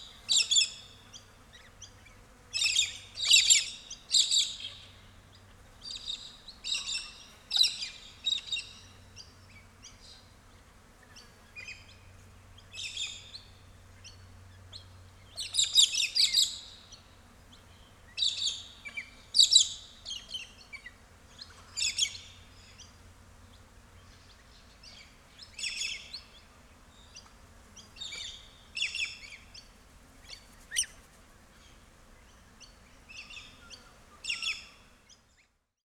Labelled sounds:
Galah (Eolophus roseicapilla)
- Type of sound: call